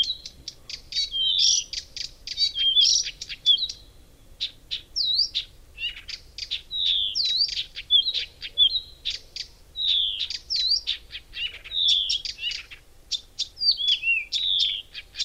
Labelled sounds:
Blyth's Reed Warbler (Acrocephalus dumetorum)